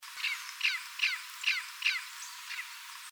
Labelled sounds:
Scaly-naped Amazon (Amazona mercenarius)
- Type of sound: call
- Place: El Portico, Entrada al Caquetá., Colombia
- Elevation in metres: 2300
- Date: 2021-04-21 07:00